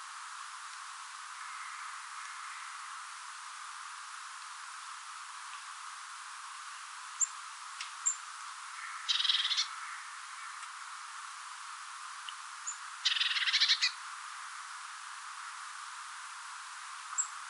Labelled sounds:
Eurasian Blue Tit (Cyanistes caeruleus)
- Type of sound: angry alarm